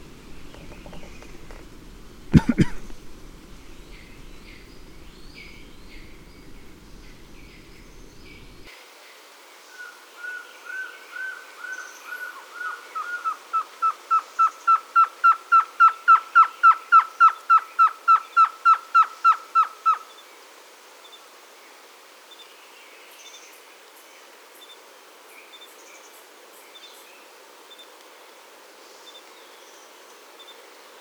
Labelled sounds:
Surucua Trogon (Trogon surrucura)
- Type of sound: song